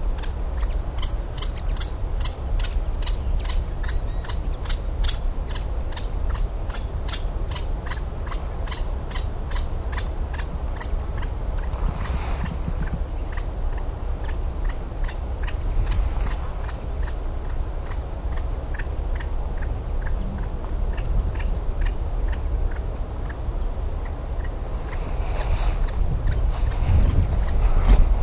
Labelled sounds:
Barbary Partridge (Alectoris barbara)
- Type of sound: alarm call